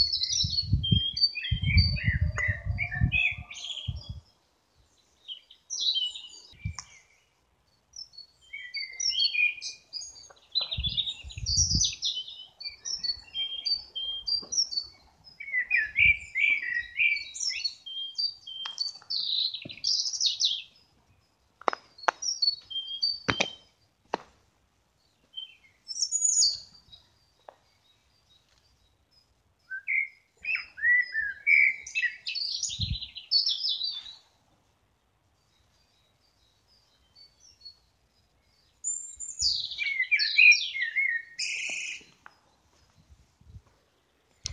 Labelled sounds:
Great Tit (Parus major)
- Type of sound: song